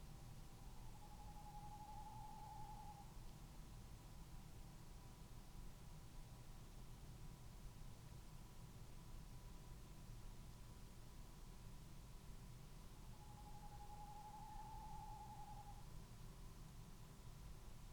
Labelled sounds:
Tawny Owl (Strix aluco)